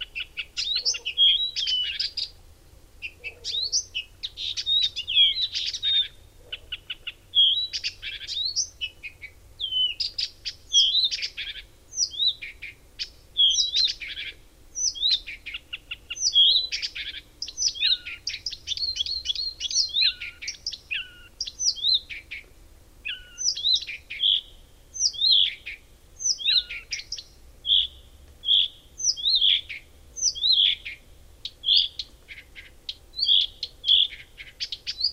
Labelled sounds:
Blyth's Reed Warbler (Acrocephalus dumetorum)